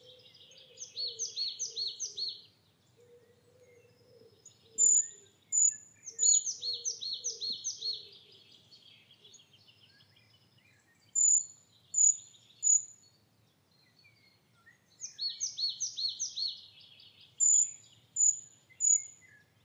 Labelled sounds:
Eurasian Treecreeper (Certhia familiaris)
- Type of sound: call